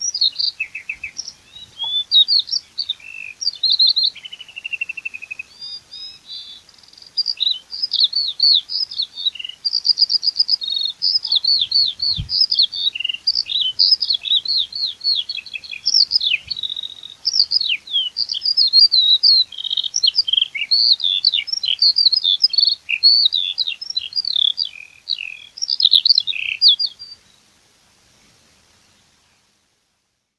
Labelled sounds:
Eurasian Skylark (Alauda arvensis)
- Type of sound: song